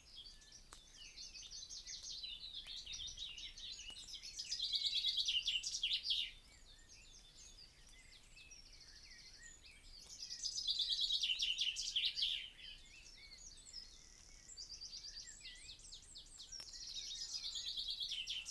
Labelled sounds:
Common Chaffinch (Fringilla coelebs)
- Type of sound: song